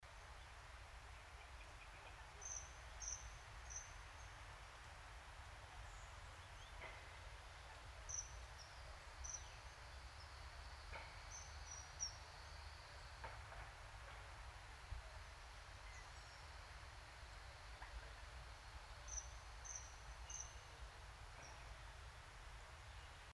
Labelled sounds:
Common Kingfisher (Alcedo atthis)
- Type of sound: call, flight call
- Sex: female, male
- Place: Córdoba, Córdoba, Andalucía, Spain
- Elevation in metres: 90
- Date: 2018-01-01